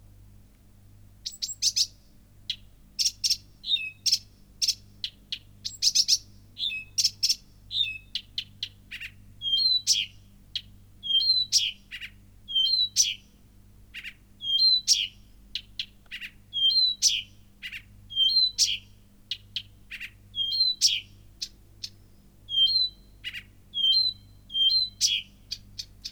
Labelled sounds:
Blyth's Reed Warbler (Acrocephalus dumetorum)